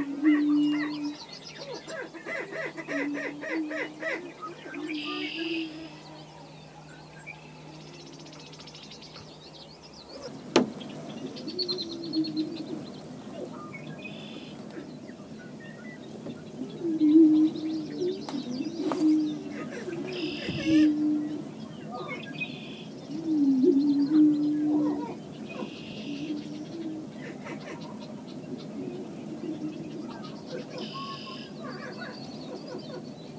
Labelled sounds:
Greater Prairie Chicken (Tympanuchus cupido)
- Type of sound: song